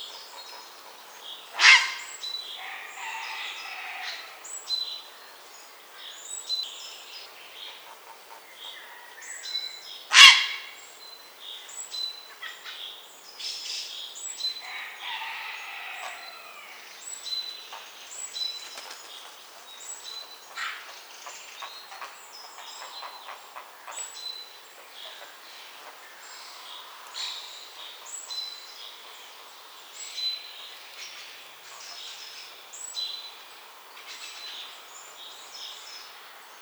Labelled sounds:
Grey Heron (Ardea cinerea)